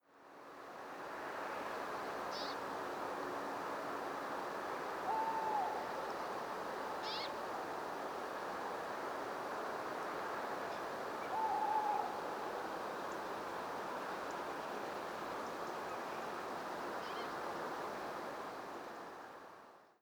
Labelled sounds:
Brambling (Fringilla montifringilla)
- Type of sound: nocturnal flight call
- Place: Tarnos, Landes, Nouvelle-Aquitaine, France
- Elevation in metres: 40
- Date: 2021-11-10 06:36